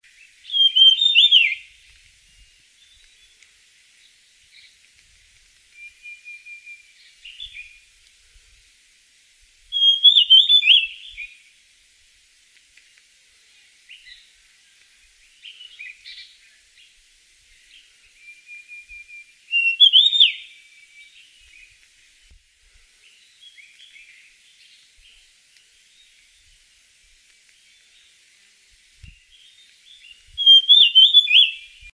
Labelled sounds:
Dusky Fulvetta (Schoeniparus brunneus)
- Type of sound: song
- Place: Meiling Nanxung Guongdong, China
- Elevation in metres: 600
- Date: 2009-04-11 09:00